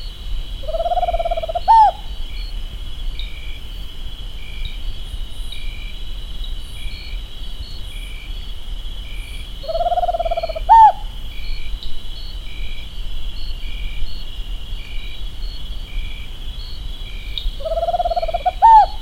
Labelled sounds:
Tropical Screech Owl (Megascops choliba)
- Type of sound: Song